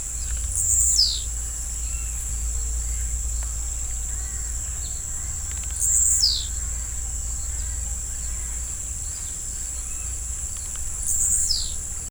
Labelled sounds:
Blue-black Grassquit (Volatinia jacarina)
- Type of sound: song